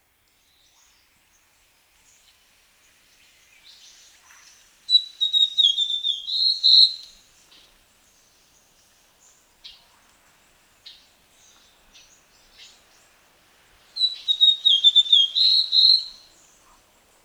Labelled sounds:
Rose Robin (Petroica rosea)
- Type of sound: song